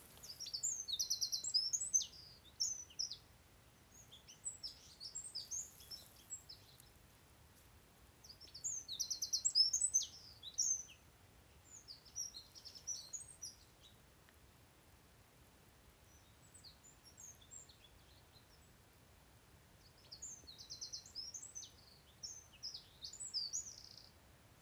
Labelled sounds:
Eurasian Wren (Troglodytes troglodytes)
- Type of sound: song
- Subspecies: zetlandicus
- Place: West Burrafirth, Shetland Islands, Scotland, United Kingdom
- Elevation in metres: 40
- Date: 2023-10-04 07:30
- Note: Song phrases from two birds in plantation